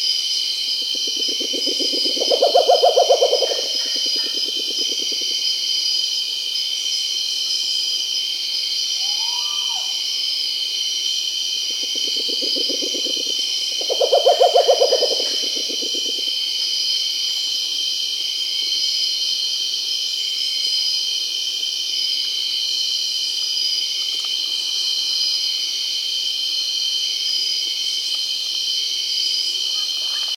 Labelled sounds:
Band-bellied Owl (Pulsatrix melanota)